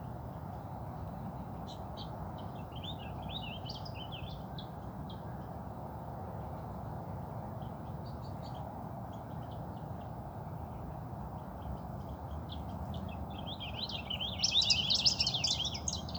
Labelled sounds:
Weebill (Smicrornis brevirostris)
- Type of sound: song